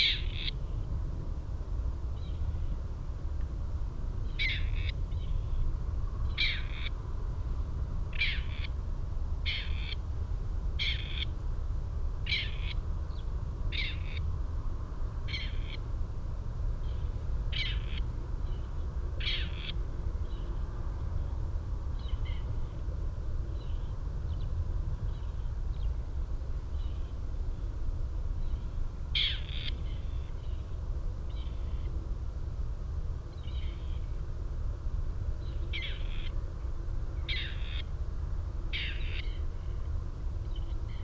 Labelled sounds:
Grey Partridge (Perdix perdix)
- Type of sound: call
- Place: Ryedale District (near Helperthorpe), North Yorkshire, England, United Kingdom
- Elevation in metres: 80
- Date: 2009-01-21
- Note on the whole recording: Grey partridge call ... not filtered ... parabolic ... traffic noise ... recorded at dusk